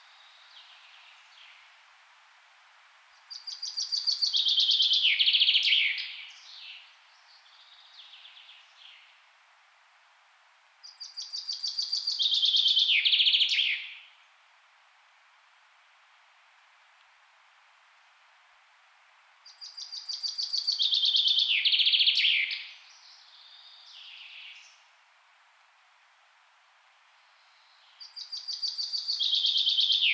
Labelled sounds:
Common Chaffinch (Fringilla coelebs)
- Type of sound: song